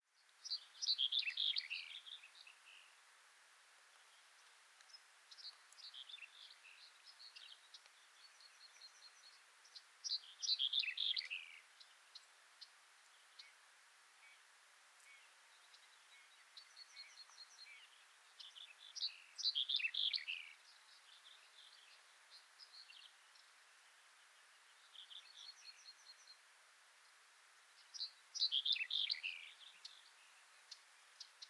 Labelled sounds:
Red-headed Bunting (Emberiza bruniceps)
- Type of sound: song
- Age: adult
- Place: Dashmandy, Балҷувон, Вилояти Хатлон, Tajikistan
- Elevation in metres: 1900
- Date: 2022-06-15 06:00